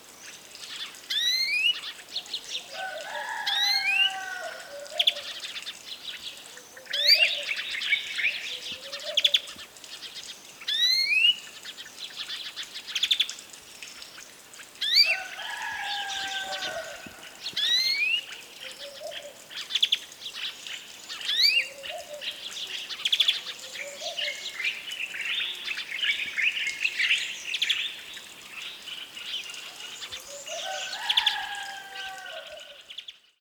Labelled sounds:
European Greenfinch (Chloris chloris)
- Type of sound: alarm call